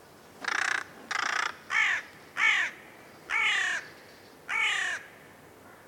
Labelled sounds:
Hooded Crow (Corvus cornix)
- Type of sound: call, flight call
- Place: Carloforte, Province of South Sardinia, Sardinia, Italy
- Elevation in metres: 160
- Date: 2021-10-03 08:00
- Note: SNR 34 dB(ISO/ITU) Two first calls are mobbing calls against a bird of prey in flight. +6dB